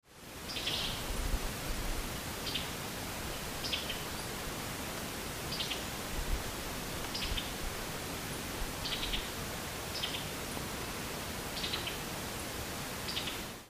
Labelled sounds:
Summer Tanager (Piranga rubra)
- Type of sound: call
- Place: Lamanai Outpost Lodge, Belize
- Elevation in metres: 20
- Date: 2011-04-01